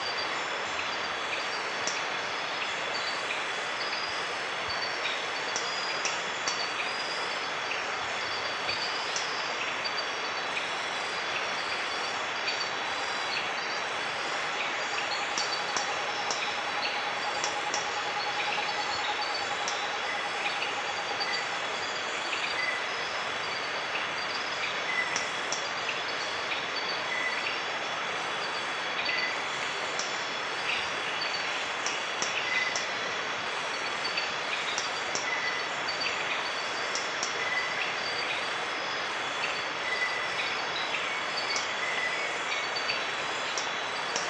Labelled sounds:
Black-capped Screech Owl (Megascops atricapilla)
- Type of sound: song